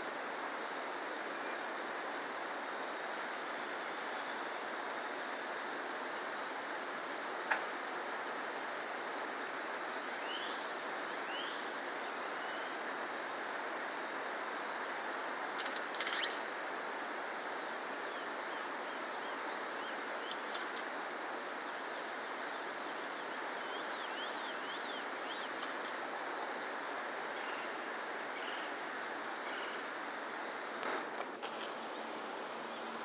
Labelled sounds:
Great-tailed Grackle (Quiscalus mexicanus)
- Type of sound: song